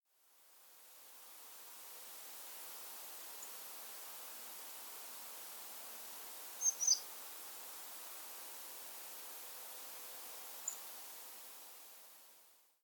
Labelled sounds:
Song Thrush (Turdus philomelos)
- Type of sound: alarm call, flight call
- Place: Arnhem, Arnhem, Gelderland, Netherlands
- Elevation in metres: 10
- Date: 2017-09-28 00:14